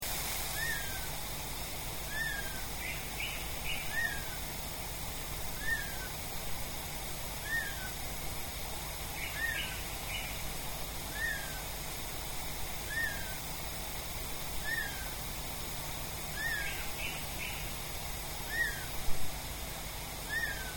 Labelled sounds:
Large-headed Flatbill (Ramphotrigon megacephalum)
- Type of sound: song
- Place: Parque do Zizo, Sao Paulo State, Brazil
- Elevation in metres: 630
- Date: 2005-12-01 16:00